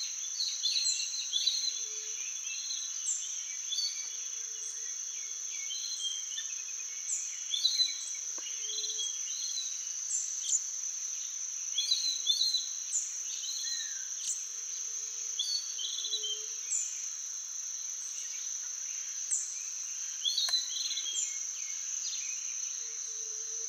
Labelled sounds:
Piratic Flycatcher (Legatus leucophaius)
- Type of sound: song